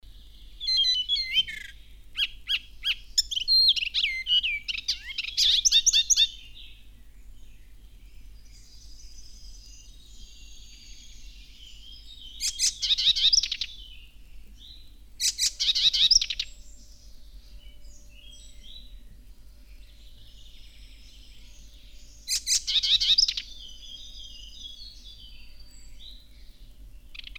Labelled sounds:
Icterine Warbler (Hippolais icterina)
- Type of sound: song
- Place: Belleneuve, Côte-d'Or, Bourgogne Franche-Comté, France
- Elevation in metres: 200
- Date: 1984-07-01 08:00